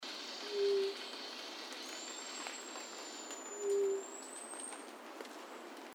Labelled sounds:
Golden-breasted Fruiteater (Pipreola aureopectus)
- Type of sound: song
- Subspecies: festiva
- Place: Paso de Choroní, Aragua, Venezuela
- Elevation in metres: 1500
- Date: 2008-02-01 08:05
- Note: Natural song of unseen bird upslope in dense humid montane forest